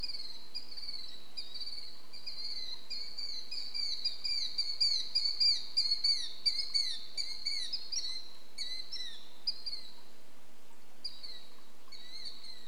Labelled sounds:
Killdeer (Charadrius vociferus)
- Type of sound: call
- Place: Cumberland, Comox Valley, British Columbia, Canada
- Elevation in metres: 150
- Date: 2019-03-14 20:54